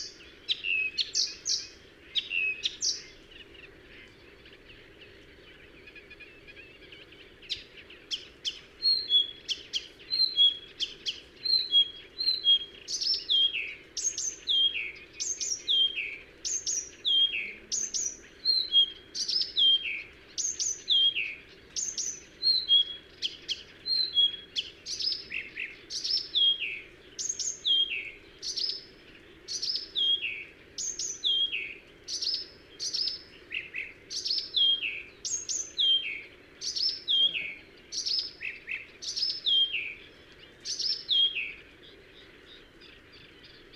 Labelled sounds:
Blyth's Reed Warbler (Acrocephalus dumetorum)
- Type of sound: song